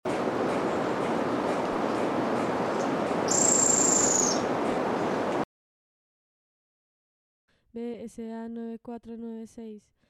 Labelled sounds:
Cinnamon Flycatcher (Pyrrhomyias cinnamomeus)
- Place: Río Pómeca, Colombia
- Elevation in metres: 2650
- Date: 1997-03-29